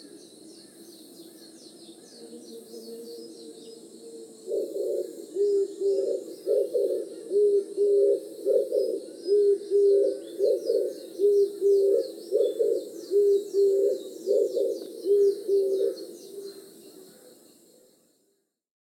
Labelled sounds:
Oriental Turtle Dove (Streptopelia orientalis)
- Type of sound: song